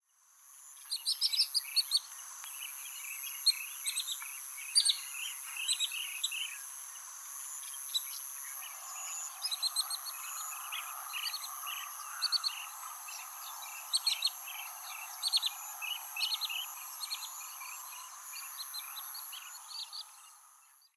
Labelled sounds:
Wood Sandpiper (Tringa glareola)
- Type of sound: flight call
- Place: Chui Chak Paddyfields, Perak, Malaysia
- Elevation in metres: 20
- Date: 2023-12-23 10:00